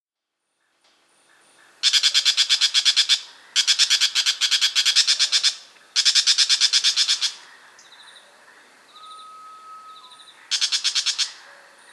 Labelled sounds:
Grey-backed Shrike (Lanius tephronotus)
- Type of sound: call
- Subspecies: tephronotus
- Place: Doi Pha Hom Pok National Park (Doi Lang East), Thailand
- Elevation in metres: 1800
- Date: 2020-12-17 17:36